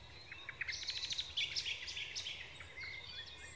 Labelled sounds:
Common Blackbird (Turdus merula)
- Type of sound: alarm call
- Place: Gmina Jeziorzany (near Blizocin), Lubartów County, Lublin Voivodeship, Poland
- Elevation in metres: 130
- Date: 2022-04-24 04:15